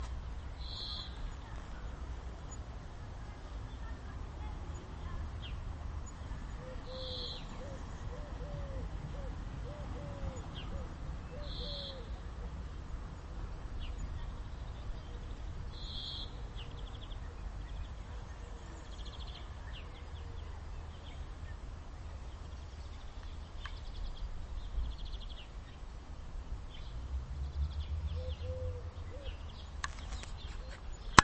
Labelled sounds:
European Greenfinch (Chloris chloris)
- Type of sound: song
- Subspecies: chloris
- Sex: male
- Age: adult
- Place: Gmina Kęty (near Kęty), Powiat oświęcimski, Małopolskie, Poland
- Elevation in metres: 280
- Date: 2021-04-09 13:26